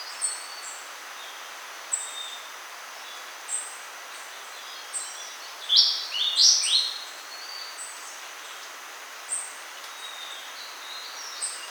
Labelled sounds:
Citrine Canary-flycatcher (Culicicapa helianthea)
- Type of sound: song